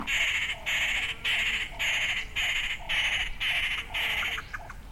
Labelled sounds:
Arrow-marked Babbler (Turdoides jardineii)
- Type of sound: call
- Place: Manyoni, Singida, Tanzania
- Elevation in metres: 1400
- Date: 2014-08-30 07:50
- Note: A lone bird calling